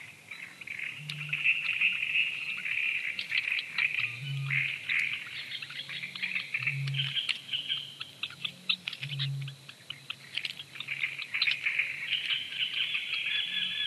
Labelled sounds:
Great Reed Warbler (Acrocephalus arundinaceus)
- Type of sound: song